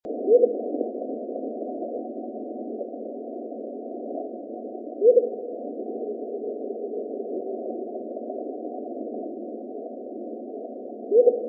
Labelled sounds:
Amazonian Motmot (Momotus momota)
- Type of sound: song
- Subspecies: microstephanus
- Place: La Selva Lodge, Sucumbios/Napo, Ecuador
- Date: 1990-07-26